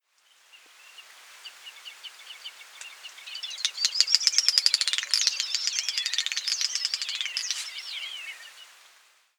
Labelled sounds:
Great Snipe (Gallinago media)
- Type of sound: song
- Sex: male
- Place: Levanger, Nord-Trøndelag, Norway
- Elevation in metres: 550
- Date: 2013-05-30 21:30